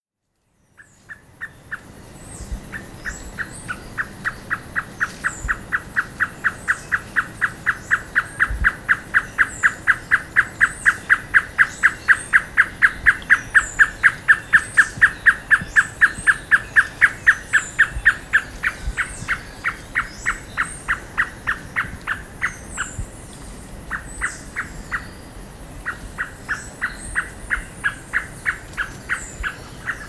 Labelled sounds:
Blackish Tapaculo (Scytalopus latrans)
- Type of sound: song
- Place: Reserva Rio Blanco, Aguas de Manizales, Manizales, Colombia
- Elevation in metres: 2600
- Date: 2017-11-30 08:46
- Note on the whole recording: Unfiltered